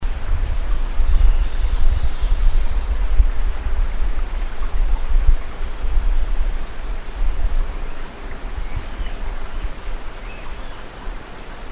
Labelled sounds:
Green-and-black Fruiteater (Pipreola riefferii)
- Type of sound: song
- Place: Reserva Natural Mesenia - Paramillo, Colombia
- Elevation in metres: 2100
- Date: 2012-02-13 06:52